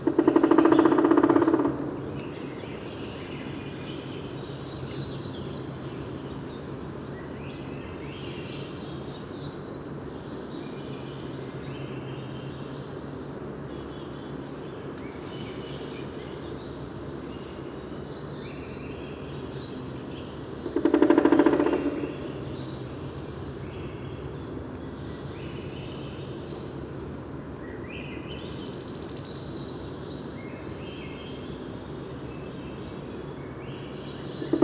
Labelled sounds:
Pileated Woodpecker (Dryocopus pileatus)
- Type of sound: drumming
- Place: Pacific Spirit Regional Park, Canada
- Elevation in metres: 100
- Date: 2019-07-08 09:30